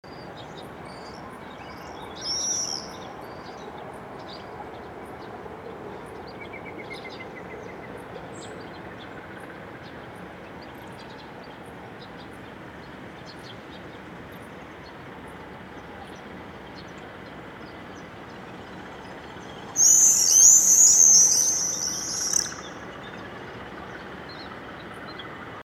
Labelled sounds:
Common Swift (Apus apus)
- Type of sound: flight call
- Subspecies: apus
- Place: Přerov (PR), Czech Republic
- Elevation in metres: 225
- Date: 2009-07-16 20:45
- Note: call of a single bird (probably parent) near an occupied nest box with chicks, then calls of a small flock of fledged juveniles